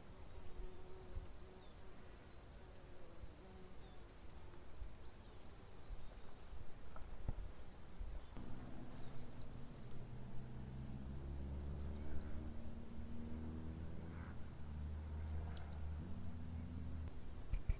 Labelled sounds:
Eurasian Blue Tit (Cyanistes caeruleus)
- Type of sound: call